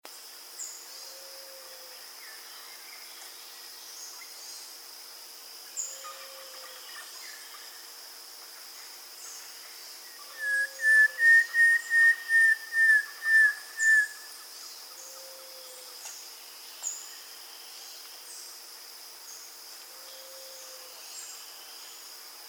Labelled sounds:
Streak-chested Antpitta (Hylopezus perspicillatus)
- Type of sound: song
- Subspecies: lizanoi
- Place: Carara NP, Puntarenas Prov., Costa Rica
- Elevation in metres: 100
- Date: 2001-03-28 7:35
- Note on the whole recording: Response several minutes after playback. Singing very near the ground, if not on it